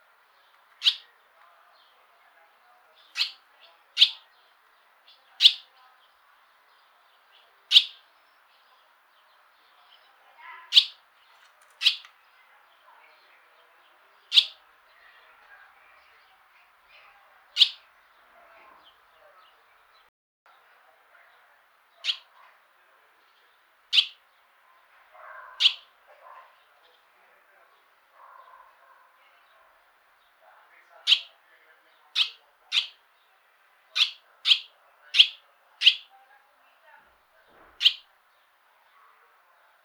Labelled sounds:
Barn Swallow (Hirundo rustica)
- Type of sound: call